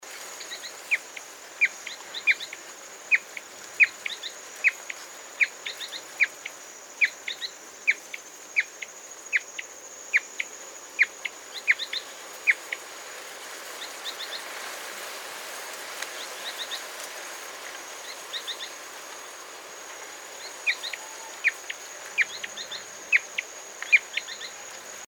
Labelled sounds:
Marsh Antwren (Formicivora acutirostris)
- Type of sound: song
- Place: 10km east of Moji das Cruzes, SP, Brazil
- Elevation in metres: 750
- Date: 2005-08-28 15:22
- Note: flat, shallow valley bottom with dense bulrushes (cattails) - same bird as recorded in XC78733